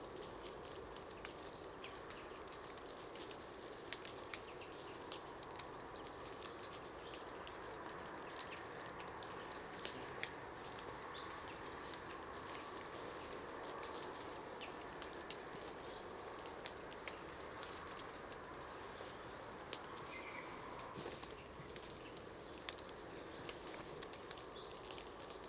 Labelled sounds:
Yellow-browed Warbler (Phylloscopus inornatus)
- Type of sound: call
- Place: Audinghen, Pas-de-Calais, Hauts-de-France, France
- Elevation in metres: 60
- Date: 2020-10-03 07:30